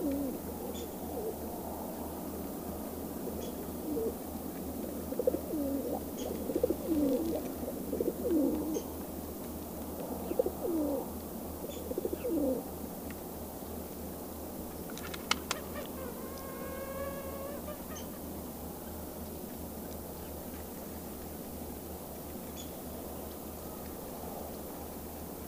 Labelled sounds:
Rock Dove (Columba livia)